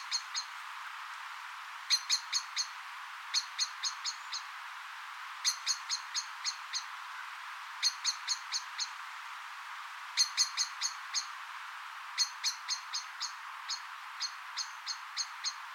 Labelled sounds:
Common Blackbird (Turdus merula)
- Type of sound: call
- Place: Gedser, Kroghage, Denmark
- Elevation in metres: 3
- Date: 2017-11-04 06:49
- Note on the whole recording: Call of birds (2+) on migration - but here clearly resting after having arrived to the area during the night. Filtering option 'high pass' used in Audacity. In addition, a volume increase applied